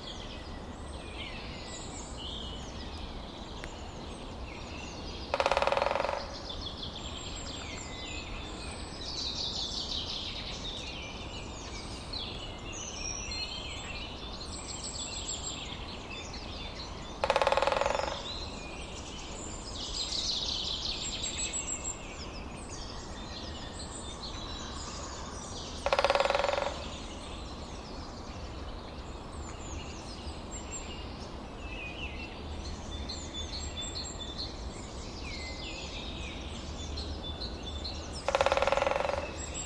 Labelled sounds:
Great Spotted Woodpecker (Dendrocopos major)
- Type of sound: drumming